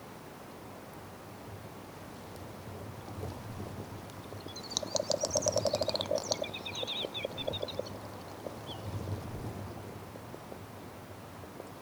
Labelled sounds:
Great Snipe (Gallinago media)
- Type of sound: song